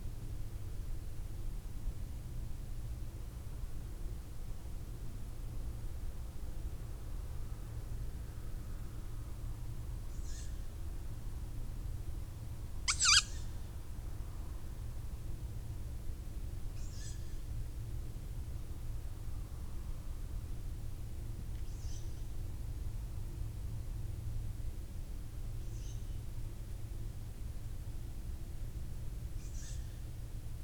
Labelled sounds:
Tawny Owl (Strix aluco)
- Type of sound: call